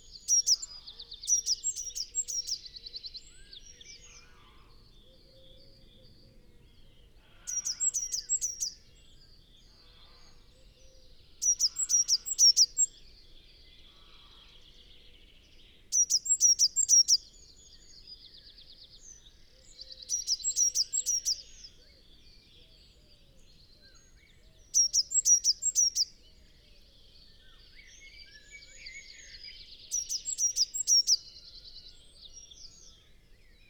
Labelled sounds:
Eurasian Blue Tit (Cyanistes caeruleus)
- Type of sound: song